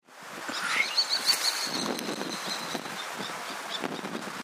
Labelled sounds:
Common Kestrel (Falco tinnunculus)
- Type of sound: Call
- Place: Pratas Island, Taiwan
- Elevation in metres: 1
- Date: 2010-11-07 07:11
- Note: Two individual called together, with Sony PCM-M10